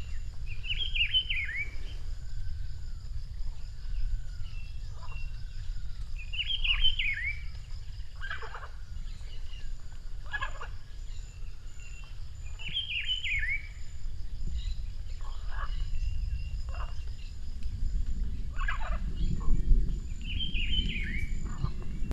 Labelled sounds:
Rufous-browed Peppershrike (Cyclarhis gujanensis)
- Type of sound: song